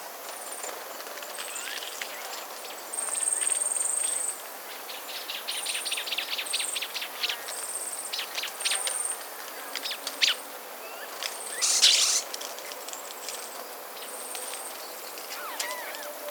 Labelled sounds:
Palmchat (Dulus dominicus)
- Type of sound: alarm call
- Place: Los Limones, Dominican Republic
- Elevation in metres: 280
- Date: 2014-09-29 09:10